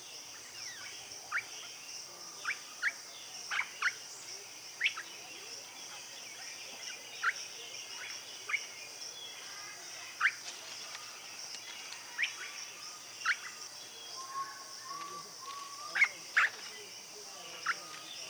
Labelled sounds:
Russet-backed Oropendola (Psarocolius angustifrons)
- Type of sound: call